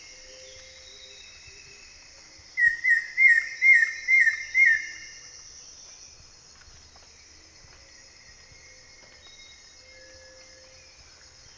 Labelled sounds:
White-shouldered Antbird (Percnostola melanoceps)
- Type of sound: song